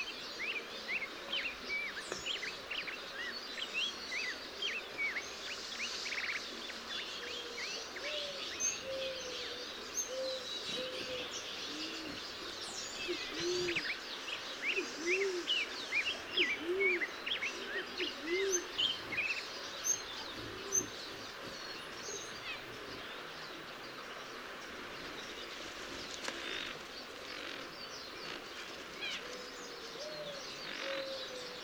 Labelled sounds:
Band-tailed Pigeon (Patagioenas fasciata)